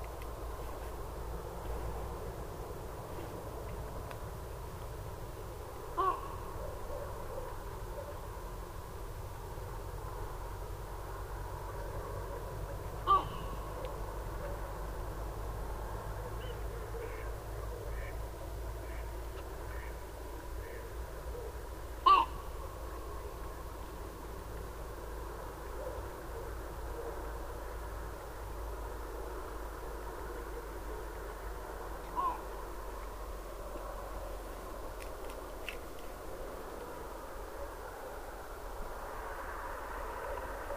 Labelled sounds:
Eurasian Bittern (Botaurus stellaris)
- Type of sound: call